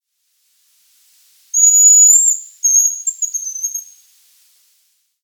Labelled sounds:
Hazel Grouse (Tetrastes bonasia)
- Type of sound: song
- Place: Levanger, Levanger, Nord-Trøndelag, Norway
- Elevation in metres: 20
- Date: 2015-10-18 14:30